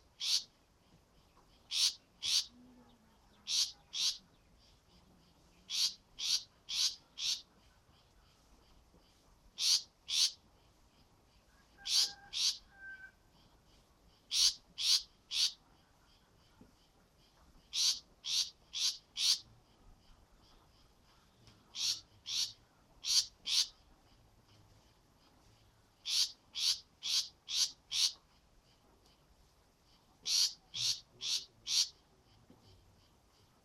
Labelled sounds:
Grey-backed Shrike (Lanius tephronotus)
- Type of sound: call